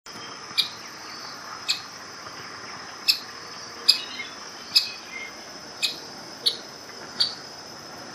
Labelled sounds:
Straight-billed Woodcreeper (Dendroplex picus)
- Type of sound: song
- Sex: female, male
- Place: Britânia, Goiás, Brazil
- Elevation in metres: 280
- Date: 2018-05-19 8:20
- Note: O casal estava como em uma dança de acasalamento, em uma parte específica do tronco de uma Embaúba